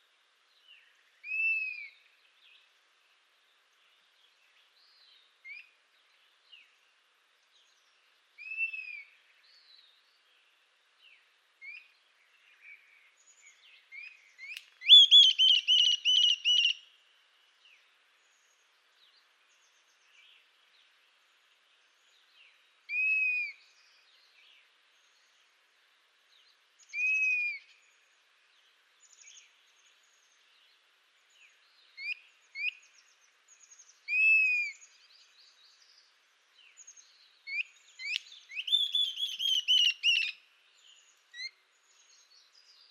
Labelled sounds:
Dusky-capped Flycatcher (Myiarchus tuberculifer)
- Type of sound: call